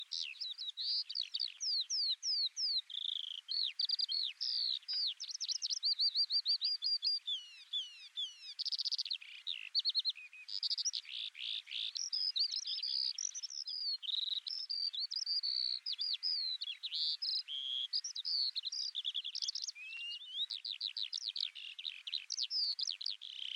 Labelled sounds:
Eurasian Skylark (Alauda arvensis)
- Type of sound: song
- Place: Cosqueville, Manche, Normandie, France
- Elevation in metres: 0
- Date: 2018-05-21 11:00